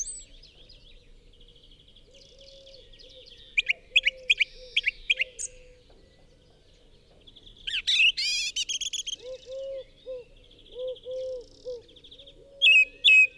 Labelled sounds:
Song Thrush (Turdus philomelos)
- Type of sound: song
- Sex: male
- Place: Ryedale District (near Helperthorpe), North Yorkshire, England, United Kingdom
- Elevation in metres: 80
- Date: 2014-04-27 05:52